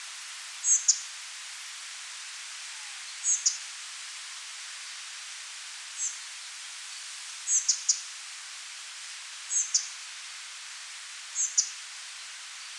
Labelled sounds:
Spotted Flycatcher (Muscicapa striata)
- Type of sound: Song
- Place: Falsterbo, LKV skogen (LKV old military forest area) towards Ängsnäset, Sweden
- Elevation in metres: 1
- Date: 2010-07-21 18:28
- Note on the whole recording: Same pair as previous uploaded at breeding locality. Used both low and high pass filter